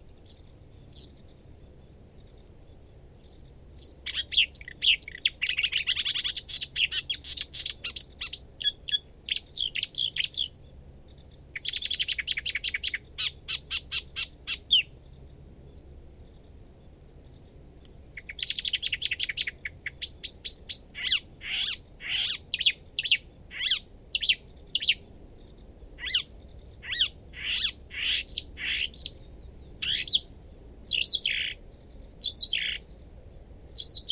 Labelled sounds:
Marsh Warbler (Acrocephalus palustris)
- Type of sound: song